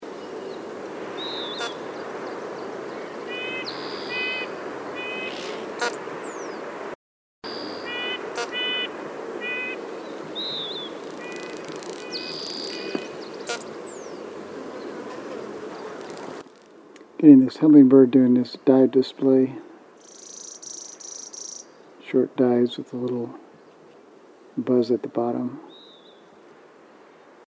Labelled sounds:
Calliope Hummingbird (Selasphorus calliope)
- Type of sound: song
- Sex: male
- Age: adult
- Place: Spanish Ranch, Plumas County, California, United States
- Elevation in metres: 1100
- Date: 2015-05-04 11:55